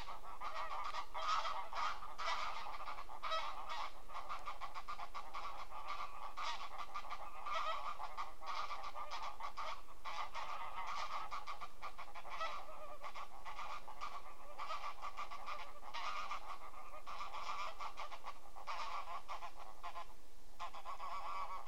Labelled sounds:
Greylag Goose (Anser anser)
- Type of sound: call